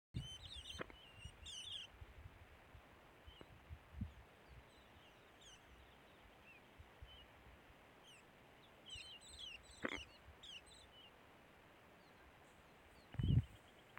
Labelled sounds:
Grey-capped Social Weaver (Pseudonigrita arnaudi)
- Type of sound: call
- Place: Satao Elerai camp Amboseli Np, Kenya
- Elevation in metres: 1500
- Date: 2020-07-15 10:44
- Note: two birds calling near the nest